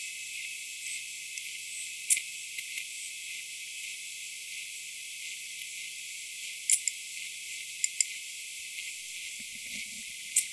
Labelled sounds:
Eupholidoptera krueperi
- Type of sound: calling song